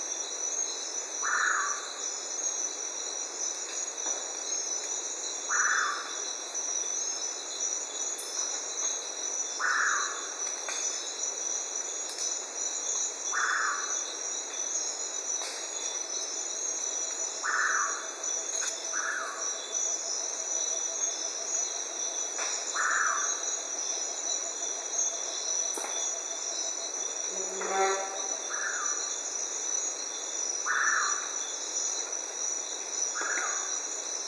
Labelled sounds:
Ocellated Poorwill (Nyctiphrynus ocellatus)
- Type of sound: call